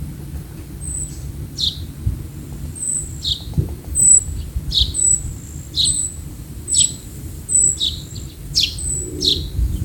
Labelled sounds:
Eurasian Treecreeper (Certhia familiaris)
- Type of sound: call
- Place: Kopački rit, Osječko-baranjska županija, Croatia
- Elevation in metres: 20
- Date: 2021-09-08 09:00